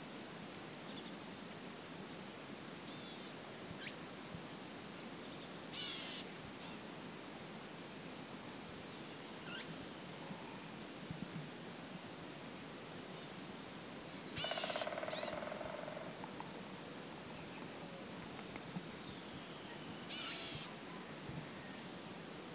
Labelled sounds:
White-browed Gnatcatcher (Polioptila bilineata)
- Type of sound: call